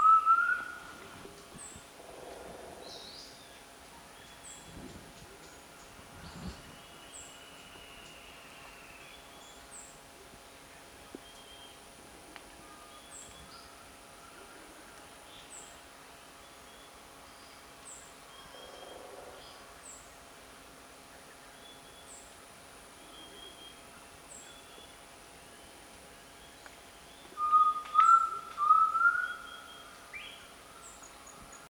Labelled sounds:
Undulated Tinamou (Crypturellus undulatus)
- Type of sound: song